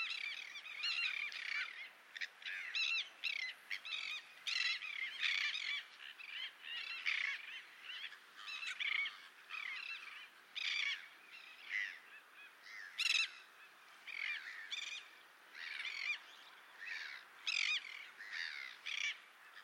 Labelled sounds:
West African Crested Tern (Thalasseus albididorsalis)
- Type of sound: call